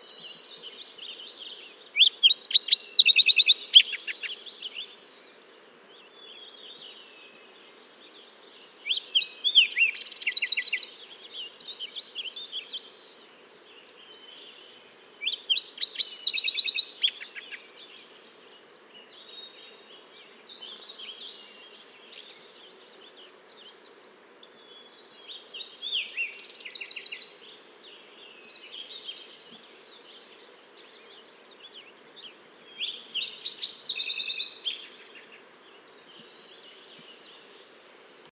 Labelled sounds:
Thick-billed Fox Sparrow (Passerella megarhyncha)
- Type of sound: song